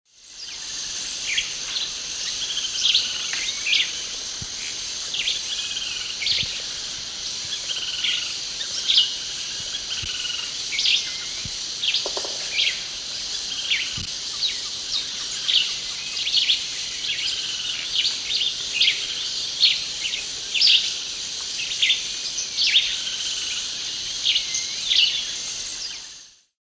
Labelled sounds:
Yellow-green Vireo (Vireo flavoviridis)
- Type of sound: song
- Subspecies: flavoviridis
- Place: Napo: 'Jatun Sacha Biological Station' area, right bank of Río Napo, Ecuador
- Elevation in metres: 400